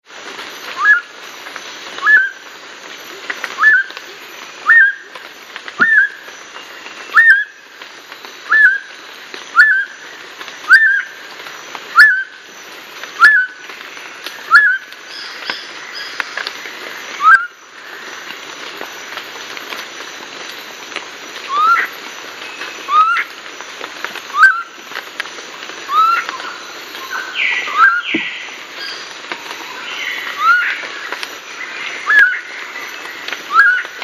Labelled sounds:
Papuan Babbler (Garritornis isidorei)
- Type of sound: alarm call, call
- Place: Nimbokrang, Papua, New Guinea, Indonesia
- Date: 2009-07-12